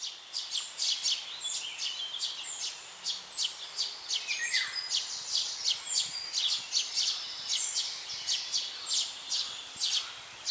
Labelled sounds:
Eurasian Tree Sparrow (Passer montanus)
- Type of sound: begging call, call
- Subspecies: montanus
- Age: juvenile
- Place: Crassy, Divonne, Ain, France
- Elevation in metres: 460
- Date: 2014-05-18 10:00
- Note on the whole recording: Several juveniles begging, together with 1-2 adults. Spotted Flycatcher calling quite prominently throughout